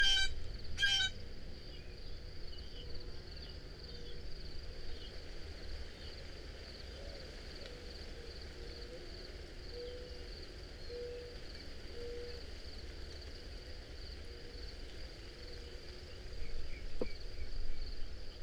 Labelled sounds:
Blue Jay (Cyanocitta cristata)
- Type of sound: call
- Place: Smoky Valley Ranch, south of Oakley, Logan County, Kansas, United States
- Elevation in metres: 844
- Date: 2018-06-20 07:33
- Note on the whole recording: Blue Jay calling from cottonwood on brushy hillside. Warm, breezy morning. Same bird as XC421515